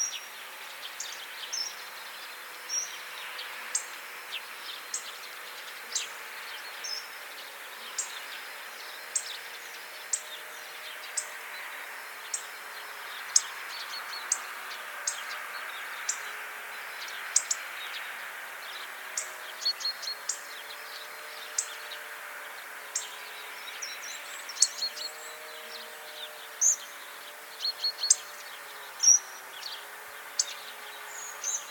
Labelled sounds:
Hawfinch (Coccothraustes coccothraustes)